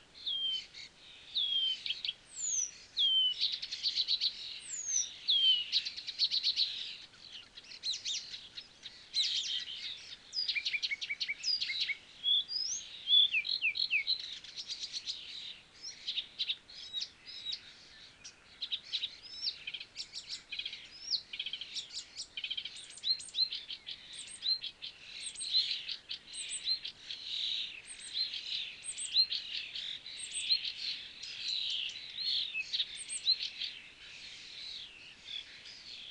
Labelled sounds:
Blyth's Reed Warbler (Acrocephalus dumetorum)
- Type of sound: song